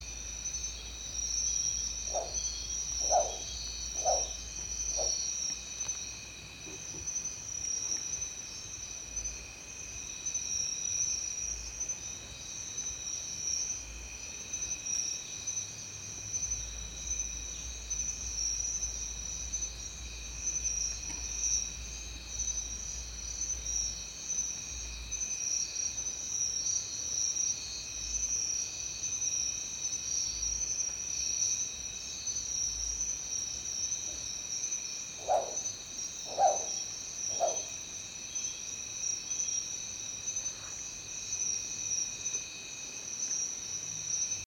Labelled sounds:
Mottled Owl (Strix virgata)
- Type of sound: alarm call
- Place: La Paz, El Salvador
- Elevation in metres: 900
- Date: 2018-05-05 00:30